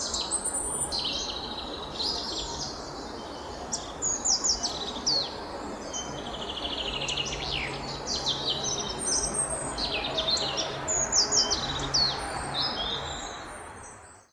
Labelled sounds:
European Crested Tit (Lophophanes cristatus)